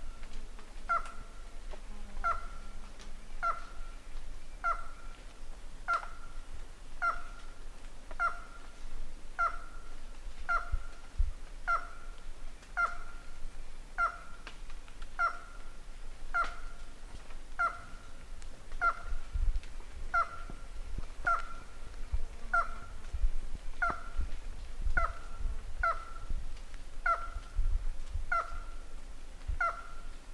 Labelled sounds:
Cryptic Forest Falcon (Micrastur mintoni)
- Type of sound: song